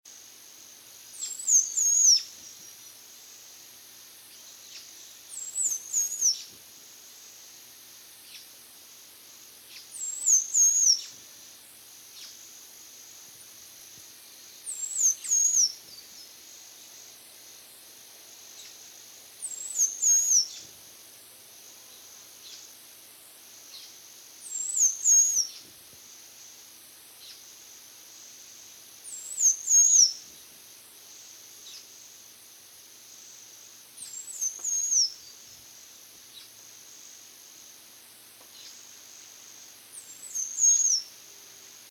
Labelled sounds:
Half-collared Sparrow (Arremon semitorquatus)
- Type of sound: subsong
- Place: Cimento Rio Branco, Rio Branco do Sul, Paraná, Brazil
- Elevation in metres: 1020
- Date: 1995-02-17 10:55
- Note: DCB 063-14